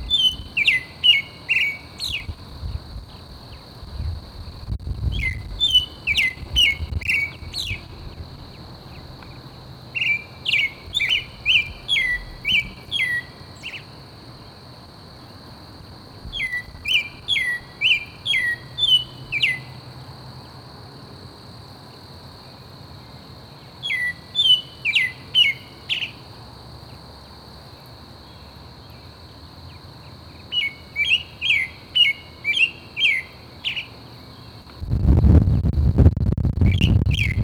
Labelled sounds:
American Robin (Turdus migratorius)